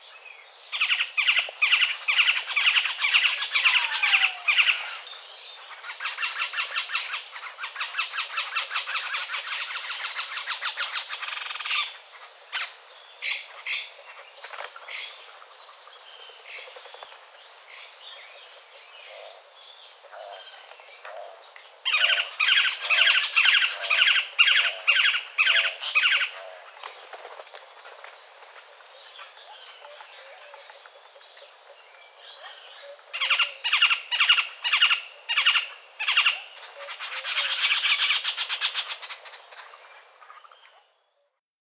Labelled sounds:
Yellow-tufted Woodpecker (Melanerpes cruentatus)
- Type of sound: call
- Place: Wild Sumaco, Napo, Ecuador
- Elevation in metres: 1500
- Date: 2017-10-19 10:30